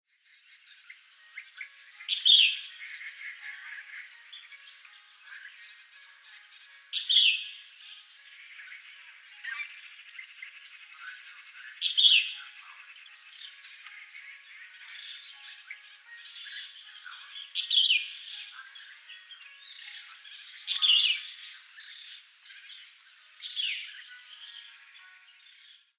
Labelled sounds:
Red-whiskered Bulbul (Pycnonotus jocosus)
- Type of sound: song
- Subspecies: jocosus
- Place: Tianzhu Mountain Forest Park, Xiamen, Fujian, China
- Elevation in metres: 60
- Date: 2020-07-31 14:30